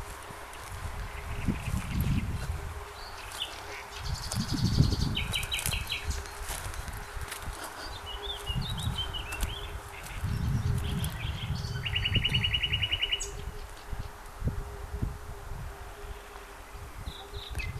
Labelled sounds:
Common Nightingale (Luscinia megarhynchos)
- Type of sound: song